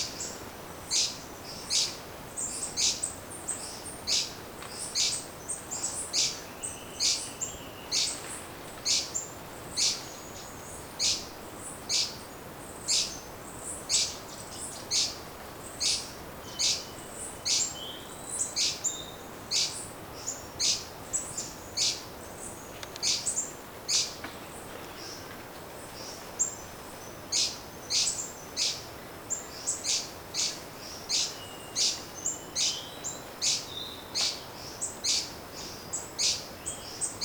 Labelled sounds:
White-whiskered Hermit (Phaethornis yaruqui)
- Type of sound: song